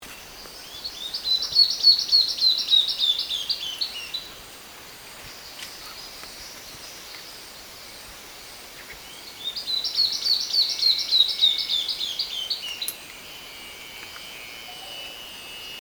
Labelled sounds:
Spot-backed Antbird (Hylophylax naevius)
- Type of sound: song
- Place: Serra Nova, Cristalino Jungle Lodge, Mato Grosso, Brazil
- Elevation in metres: 340
- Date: 2018-09-21 07:00